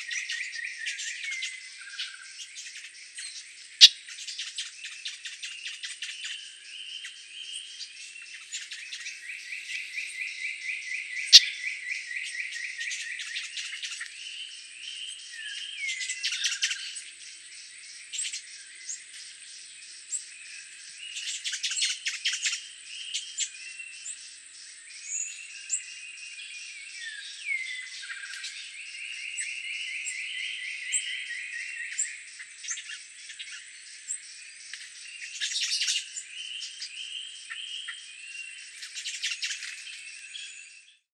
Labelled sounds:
Scarlet-rumped Tanager (Ramphocelus passerinii)
- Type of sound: call